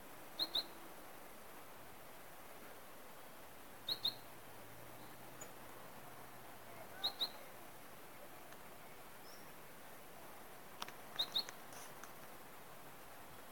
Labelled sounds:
Yellow-throated Euphonia (Euphonia hirundinacea)
- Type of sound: call